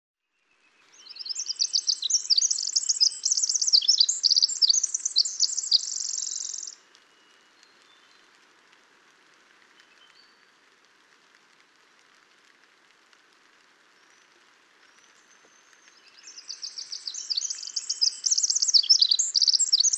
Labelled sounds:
Pacific Wren (Troglodytes pacificus)
- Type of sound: song
- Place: Exit Glacier road, Seward, Kenai Peninsula Borough, Alaska, United States
- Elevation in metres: 70
- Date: 2016-06-04 18:30